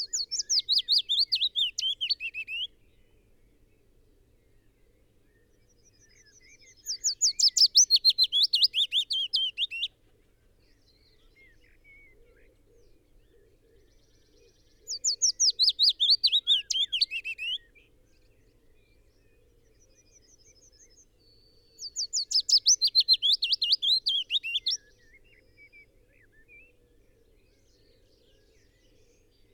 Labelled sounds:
Willow Warbler (Phylloscopus trochilus)
- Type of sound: song